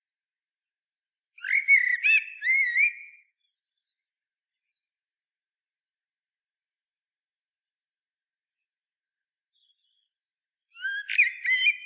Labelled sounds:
Common Blackbird (Turdus merula)
- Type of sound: song